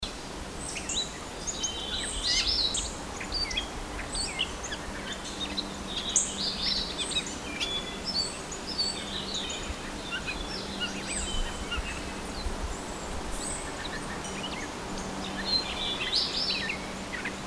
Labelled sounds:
Grey Catbird (Dumetella carolinensis)
- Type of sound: song
- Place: Cherokee Woodlot, Knoxville, Tennessee, United States
- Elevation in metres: 150
- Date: 2011-05-01
- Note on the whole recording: Whispered song within 2 meters in a bush row